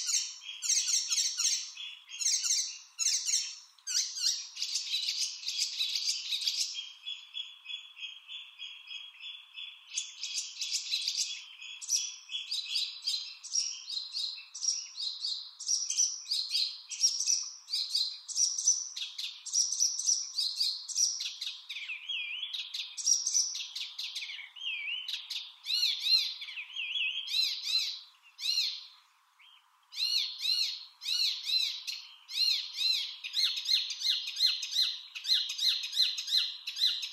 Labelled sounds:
Icterine Warbler (Hippolais icterina)
- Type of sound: song